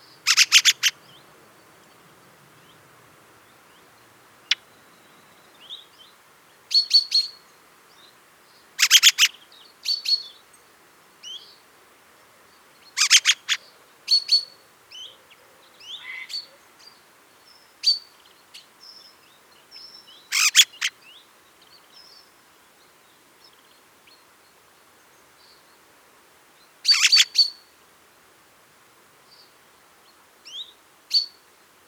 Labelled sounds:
Ring Ouzel (Turdus torquatus)
- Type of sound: call